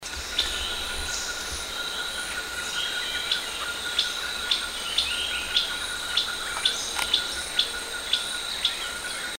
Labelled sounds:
Olive Sunbird (Cyanomitra olivacea)
- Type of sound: call
- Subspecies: cephaelis
- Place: Campo Ma'an Reserve, Cameroon
- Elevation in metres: 100
- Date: 2012-03-26